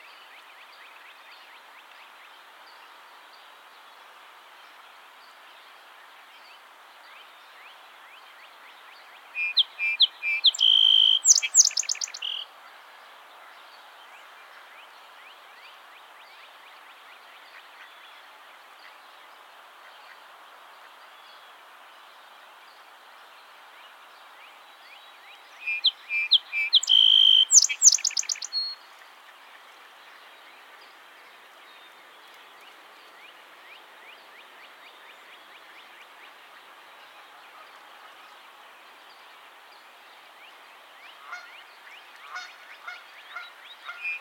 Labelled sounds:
Song Sparrow (Melospiza melodia)
- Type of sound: song